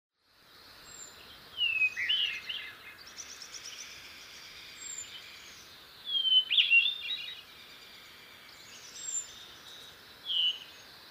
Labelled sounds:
Hermit Thrush (Catharus guttatus)
- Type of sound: song
- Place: Yuba Pass, Tahoe National Forest, Sierra Co, California, United States
- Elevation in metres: 2100
- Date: 2013-05-16 05:24
- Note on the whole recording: I presume the high-pitched and the other thrush-like call are from the singing bird